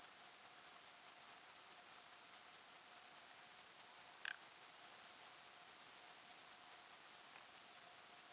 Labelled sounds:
Mute Swan (Cygnus olor)
- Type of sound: call
- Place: Tacumshin Lake (East End), County Wexford, Ireland
- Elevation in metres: 0
- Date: 2024-01-13 22:30
- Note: Contact call. Nocturnal